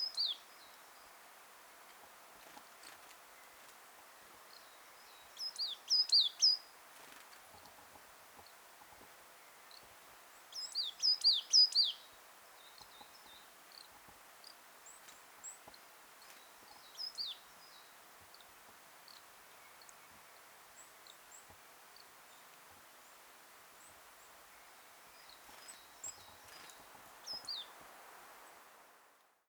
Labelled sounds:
Coal Tit (Periparus ater)
- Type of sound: song